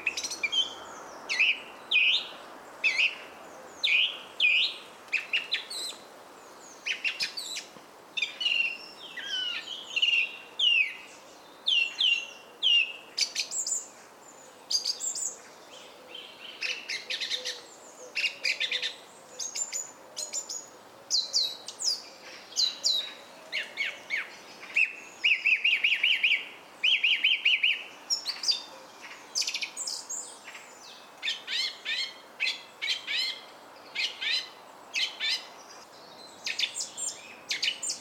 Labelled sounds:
Song Thrush (Turdus philomelos)
- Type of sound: song